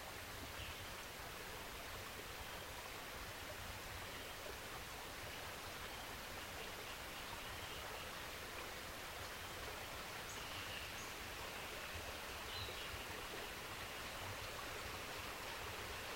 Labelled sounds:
Andean Solitaire (Myadestes ralloides)
- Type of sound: song